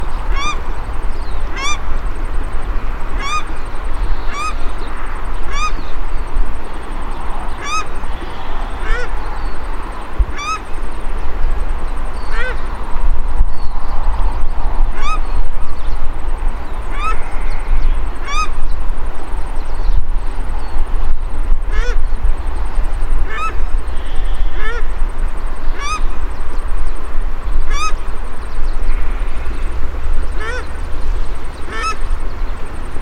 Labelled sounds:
Paradise Shelduck (Tadorna variegata)
- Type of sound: call
- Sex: female, male
- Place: Omarama, Waitaki District, Canterbury, New Zealand
- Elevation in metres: 400
- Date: 2018-01-22 07:30